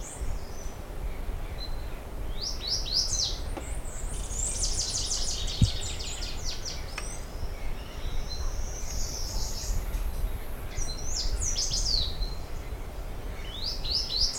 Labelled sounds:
Dusky-headed Brushfinch (Atlapetes fuscoolivaceus)